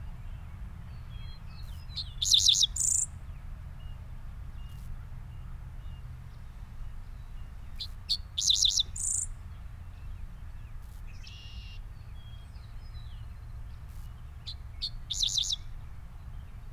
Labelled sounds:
Dickcissel (Spiza americana)
- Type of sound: song
- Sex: male
- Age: adult
- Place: Meridianville, Madison County, Alabama, United States
- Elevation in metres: 240
- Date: 2022-05-11 10:30
- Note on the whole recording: Male singing from top of shrub along fence line